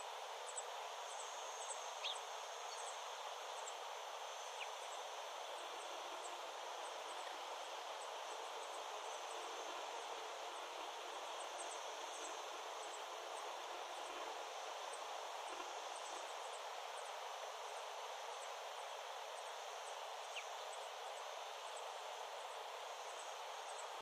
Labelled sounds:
Cirl Bunting (Emberiza cirlus)
- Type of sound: call